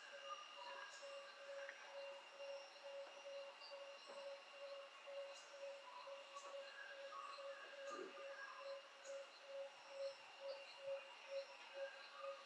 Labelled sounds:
Tawny-bellied Screech Owl (Megascops watsonii)
- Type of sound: song